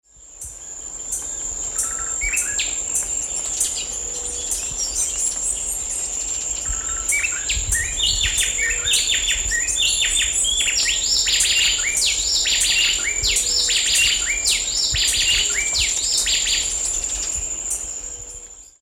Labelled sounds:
Bay Wren (Cantorchilus nigricapillus)
- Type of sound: duet
- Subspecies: connectens
- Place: Esmeraldas: Playa de Oro, village and vicinity, Río Santiago, Ecuador
- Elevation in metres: 60